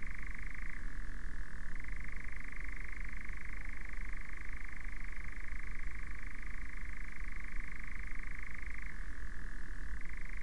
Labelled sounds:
European Nightjar (Caprimulgus europaeus)